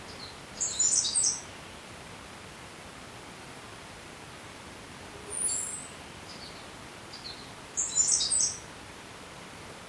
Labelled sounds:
Sooty Grassquit (Asemospiza fuliginosa)
- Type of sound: song
- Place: Tijuca National Park - RJ, Brazil
- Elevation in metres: 500
- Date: 2023-06-19 10:00